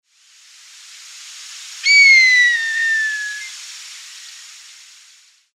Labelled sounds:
Savanna Hawk (Buteogallus meridionalis)
- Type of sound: song
- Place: San Javier, Santa Fe, Argentina
- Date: 2005-11-03